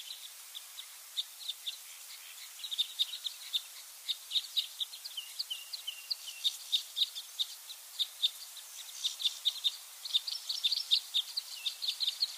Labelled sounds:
Red Crossbill (Loxia curvirostra)